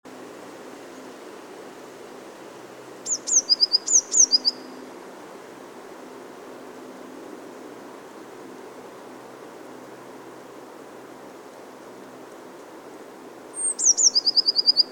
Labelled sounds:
Eurasian Blue Tit (Cyanistes caeruleus)
- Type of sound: song
- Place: Lage Vuursche, Baarn, Netherlands
- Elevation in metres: 15
- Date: 2009-01-16 11:00